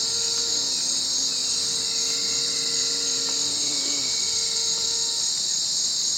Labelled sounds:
Spot-backed Antwren (Herpsilochmus dorsimaculatus)
- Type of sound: song
- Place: PSF8, Colombia
- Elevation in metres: 160
- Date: 2019-08-11 08:31